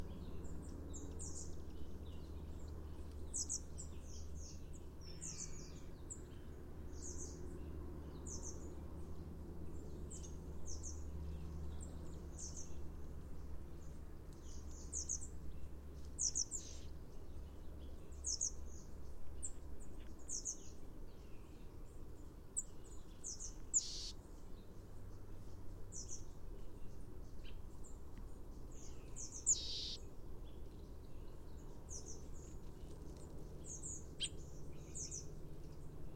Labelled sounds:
Mexican Chickadee (Poecile sclateri)
- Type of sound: call
- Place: Mexico, Distrito Federal, LA Cima
- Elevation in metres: 3300
- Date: 2014-01-30 10:00